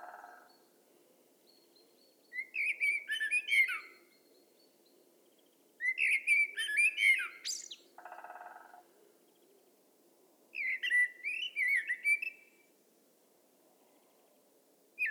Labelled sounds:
Common Blackbird (Turdus merula)
- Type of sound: song